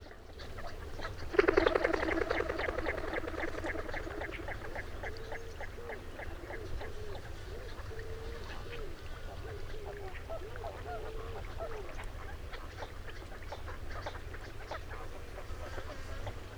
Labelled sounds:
Northern Shoveler (Spatula clypeata)
- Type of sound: call
- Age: adult
- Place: La Mancha (near Miguel Esteban), Toledo, Castile-La Mancha, Spain
- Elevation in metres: 650
- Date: 2023-03-12 17:30
- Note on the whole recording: Flock of ducks swiming on a lagoon